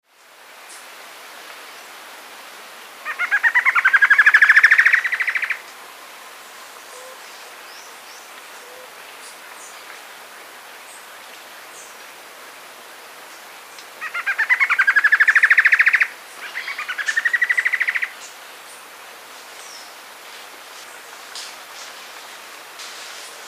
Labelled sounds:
Pectoral Antwren (Herpsilochmus pectoralis)
- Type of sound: song
- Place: Caxias, Maranhão, Brazil
- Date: 2012-07-10 10:30